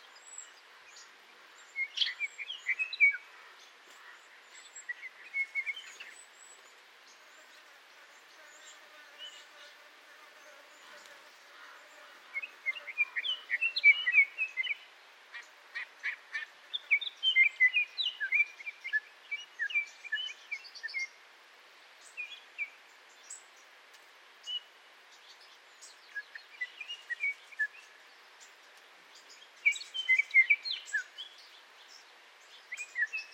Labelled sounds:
Scott's Oriole (Icterus parisorum)
- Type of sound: subsong